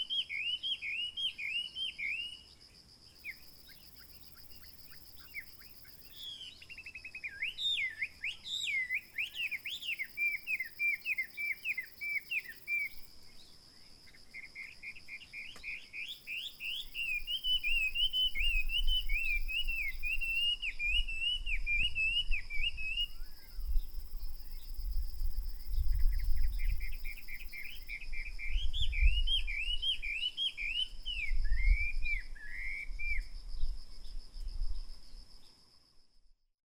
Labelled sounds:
Taiwan Hwamei (Garrulax taewanus)
- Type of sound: song